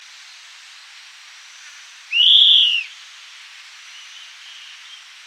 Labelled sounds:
Yellow-bellied Elaenia (Elaenia flavogaster)
- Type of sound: call
- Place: Route de Guatemala (Kourou), French Guiana
- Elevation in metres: 10
- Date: 2018-03-10 11:00